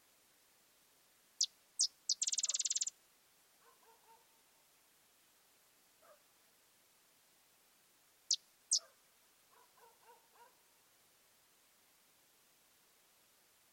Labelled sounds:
Sedge Wren (Cistothorus stellaris)
- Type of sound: song
- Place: Invermay No. 305 (near Invermay), Division No. 9, Saskatchewan, Canada
- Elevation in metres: 550
- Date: 2013-06-05 23:50
- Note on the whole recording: Same individual as XC137656 Modifications: None